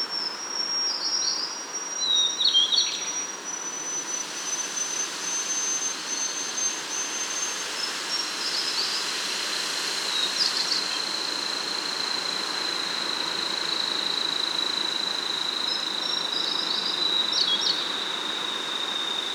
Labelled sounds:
Yellow-bellied Bush Warbler (Horornis acanthizoides)
- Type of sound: song